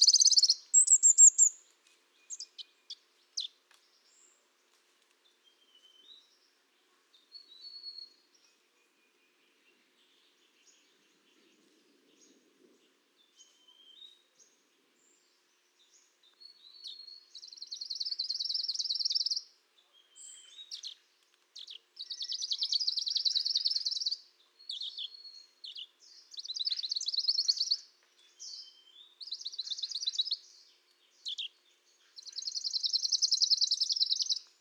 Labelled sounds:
Emei Leaf Warbler (Phylloscopus emeiensis)